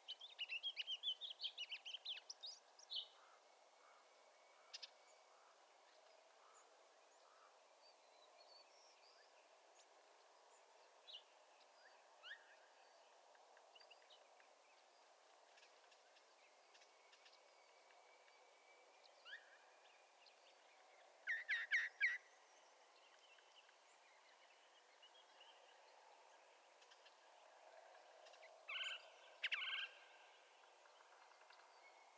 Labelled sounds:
Northern Mockingbird (Mimus polyglottos)
- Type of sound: song